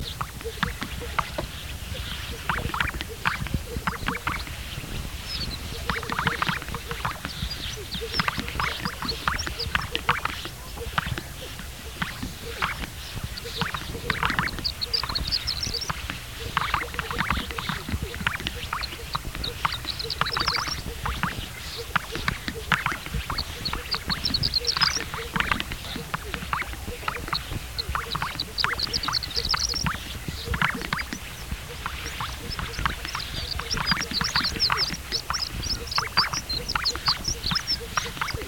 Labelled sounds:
Sage Grouse (Centrocercus urophasianus)
- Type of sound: ID certainty 100%. (Archiv. tape 75 side B track 13 seq. A)